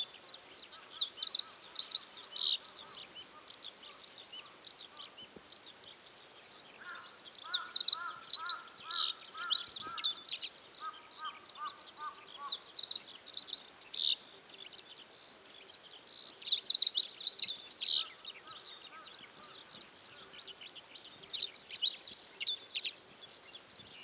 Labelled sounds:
Meadow Bunting (Emberiza cioides)
- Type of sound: song